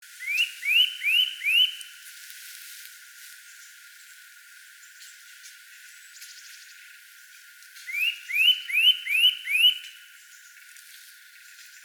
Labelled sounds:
Eurasian Nuthatch (Sitta europaea)
- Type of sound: song
- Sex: male
- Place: Cheboksary, gorod Cheboksary, Республика Чувашская - Чувашия, Russian Federation
- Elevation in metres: 190
- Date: 2014-03-22 12:00